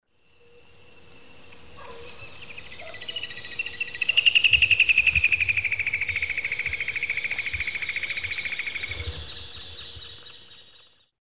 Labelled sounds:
Russet-crowned Crake (Rufirallus viridis)
- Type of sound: song
- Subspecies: brunnescens
- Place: San Martín: Posic, ca. 15 km N of Rioja, Peru
- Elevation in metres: 850